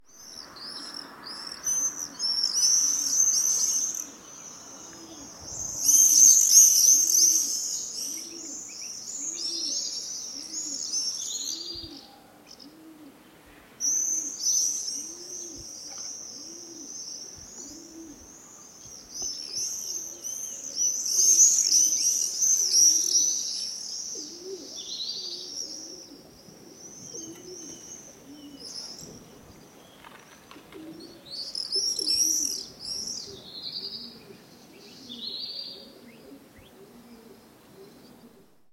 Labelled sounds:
Common Swift (Apus apus)
- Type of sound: flight call
- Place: Arrondissement de Saint-Brieuc (near Guerlédan), Côtes-d'Armor, Bretagne, France
- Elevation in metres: 170
- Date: 2022-05-15 10:30